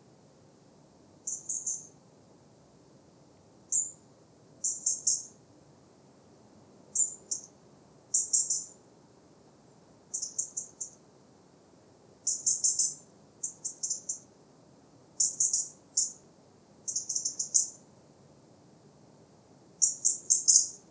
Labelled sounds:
European Robin (Erithacus rubecula)
- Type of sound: call